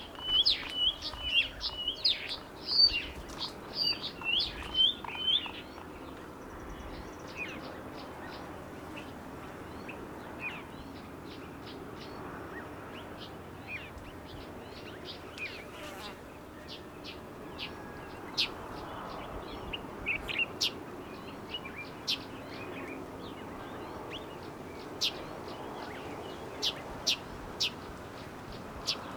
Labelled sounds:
Western Black-headed Batis (Batis erlangeri)